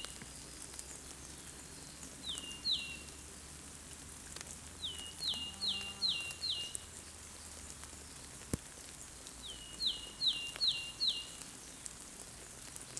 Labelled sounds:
Willow Tit (Poecile montanus)